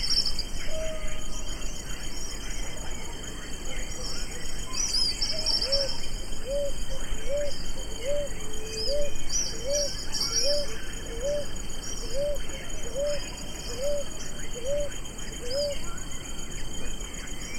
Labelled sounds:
Ruddy Ground Dove (Columbina talpacoti)
- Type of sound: song